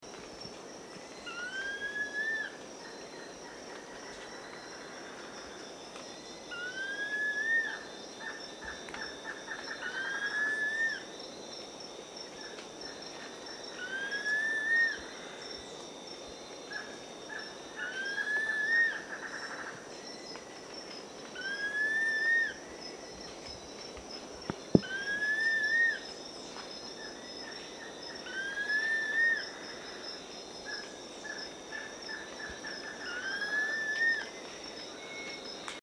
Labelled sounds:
Rufous-tailed Flatbill (Ramphotrigon ruficauda)
- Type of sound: song
- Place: Novo Progresso, State of Pará, Brazil
- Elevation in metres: 260
- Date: 2019-06-18 07:30